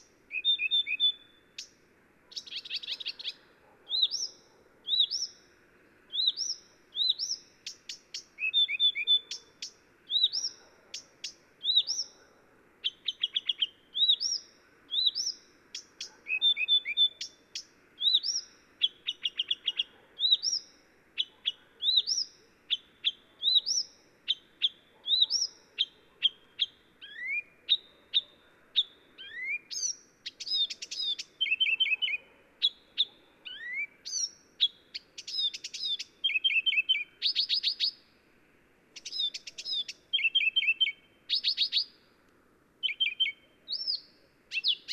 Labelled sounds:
Blyth's Reed Warbler (Acrocephalus dumetorum)
- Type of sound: song